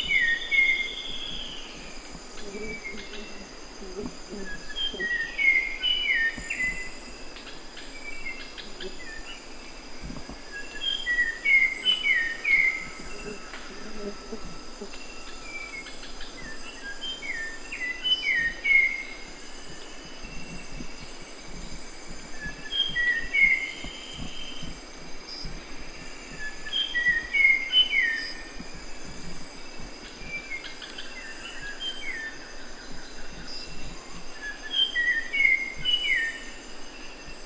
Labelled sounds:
Red-crowned Ant Tanager (Habia rubica)
- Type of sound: song